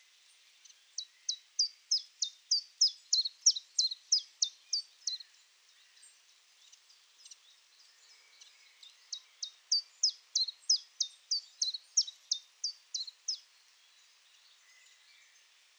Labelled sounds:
Common Chiffchaff (Phylloscopus collybita)
- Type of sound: song
- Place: Arrondissement de Bernay (near Foulbec), Eure, Normandie, France
- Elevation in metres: 0
- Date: 2022-05-16 17:11